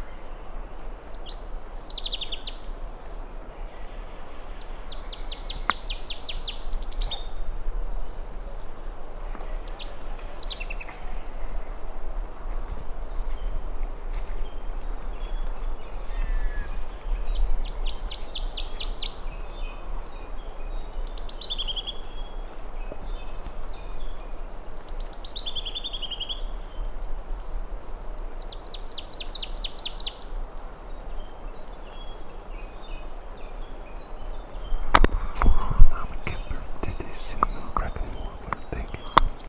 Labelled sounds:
Brown Woodland Warbler (Phylloscopus umbrovirens)
- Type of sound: song